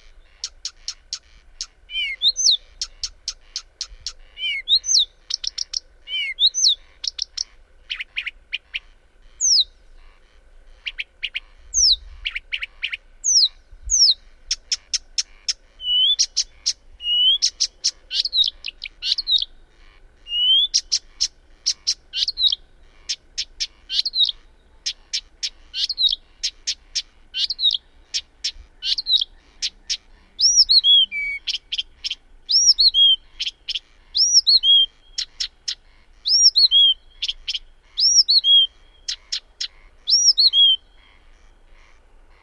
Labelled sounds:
Blyth's Reed Warbler (Acrocephalus dumetorum)
- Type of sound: song